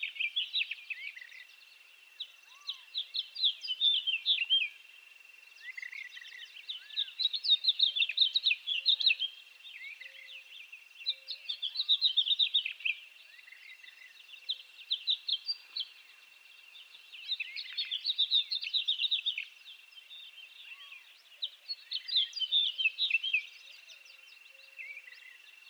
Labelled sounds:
House Finch (Haemorhous mexicanus)